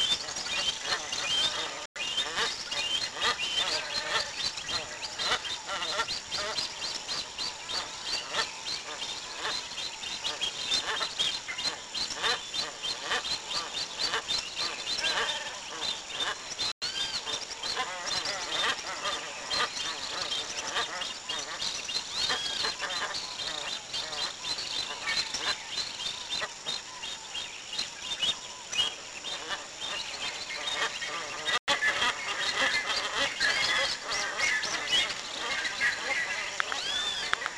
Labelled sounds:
Orinoco Goose (Neochen jubata)